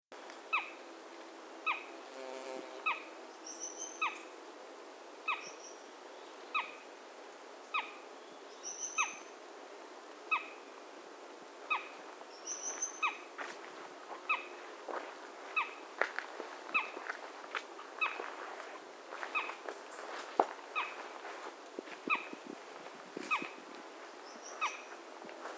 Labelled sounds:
Junin Tapaculo (Scytalopus gettyae)
- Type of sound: song
- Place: Apalla-Andamarca Road, Junin, Peru
- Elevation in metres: 3200
- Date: 2013-10-04 15:02
- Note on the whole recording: No playback, first 10-20 notes not recorded but similar pace as rest of song. Highpass 250Hz, volume up